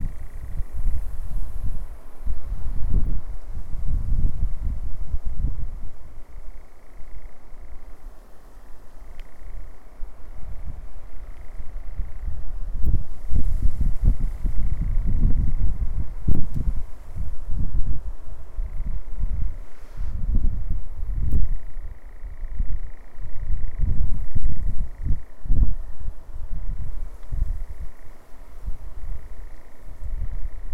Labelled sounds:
European Nightjar (Caprimulgus europaeus)
- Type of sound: song
- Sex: male
- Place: Great Britain (near Bournemouth), Dorset, England, United Kingdom
- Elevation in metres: 60
- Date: 2020-07-04 09:30
- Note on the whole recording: Unmodified recording using Tascam DR-05x One churring on a local heathland